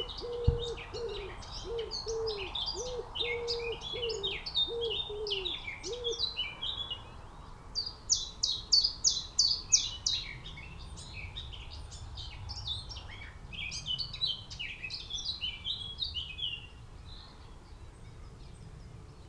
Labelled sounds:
Common Chiffchaff (Phylloscopus collybita)
- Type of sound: song